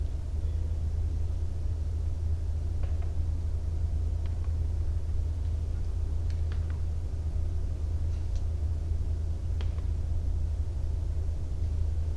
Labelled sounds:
Long-eared Owl (Asio otus)
- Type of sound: song
- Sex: female
- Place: Les Molières, Essonne, Île-de-France, France
- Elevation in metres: 170
- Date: 2021-04-08 02:00
- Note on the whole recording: Wings clapping female or male (?) and female breeding calls, male calls recording in XC 677198 ; at 1:03 an unidentified call and same call as recorded in XC 677198, maybe Asio otus breeding call